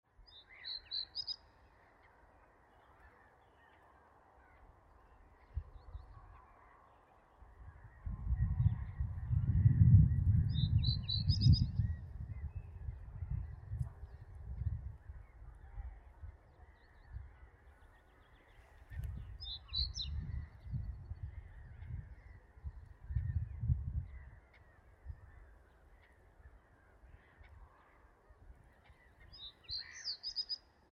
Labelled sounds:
Common Reed Bunting (Emberiza schoeniclus)
- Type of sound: song
- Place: Gmina Goczałkowice-Zdrój (near Wisła Mała), pszczyński, śląskie, Poland
- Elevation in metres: 260
- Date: 2016-03-25 08:00